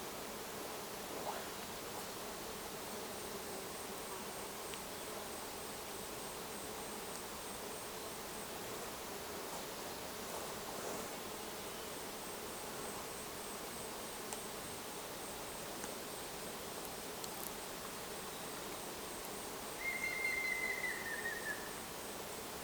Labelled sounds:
Grey-headed Woodpecker (Picus canus)
- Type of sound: song